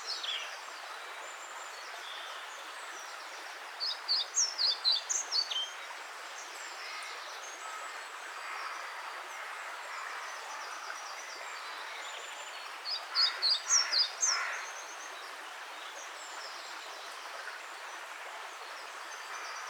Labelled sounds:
European Pied Flycatcher (Ficedula hypoleuca)
- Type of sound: song